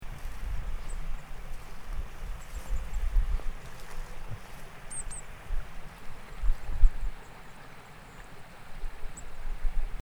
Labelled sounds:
Eurasian Blue Tit (Cyanistes caeruleus)
- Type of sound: call
- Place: Scousburgh, Shetland Islands, Scotland, United Kingdom
- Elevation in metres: 0
- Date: 2020-10-22 17:00
- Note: Calls from group of four migrants in nettles along burn